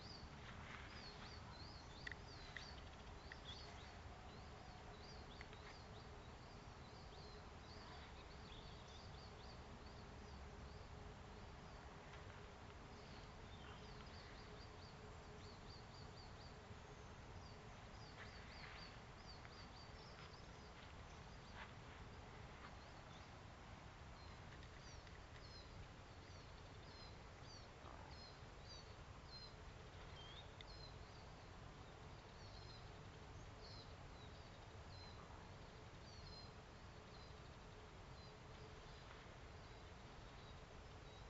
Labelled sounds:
Eurasian Siskin (Spinus spinus)